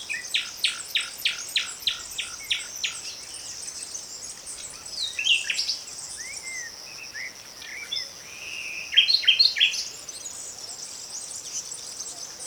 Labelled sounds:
Common Nightingale (Luscinia megarhynchos)
- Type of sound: song